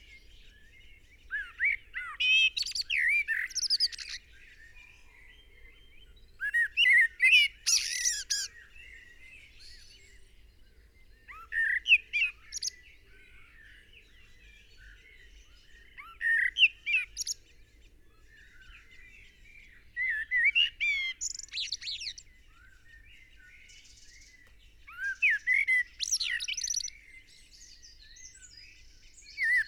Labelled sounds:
Common Blackbird (Turdus merula)
- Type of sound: song